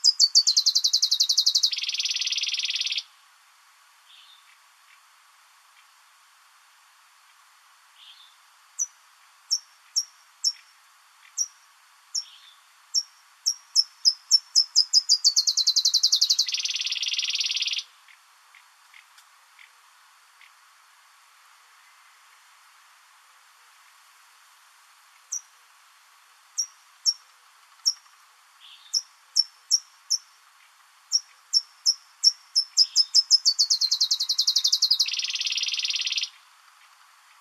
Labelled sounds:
Knysna Warbler (Bradypterus sylvaticus)